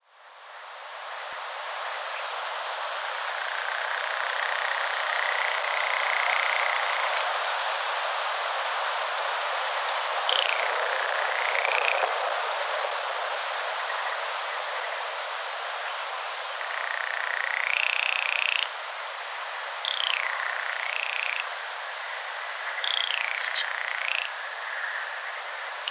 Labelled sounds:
Baillon's Crake (Zapornia pusilla)
- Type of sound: song
- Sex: male
- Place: Schokland, Noordoostpolder, Flevoland, Netherlands
- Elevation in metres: 0
- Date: 2019-06-01 13:30